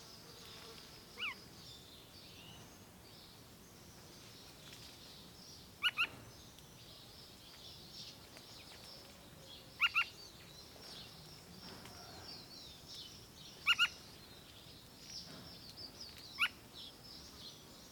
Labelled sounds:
Eurasian Golden Oriole (Oriolus oriolus)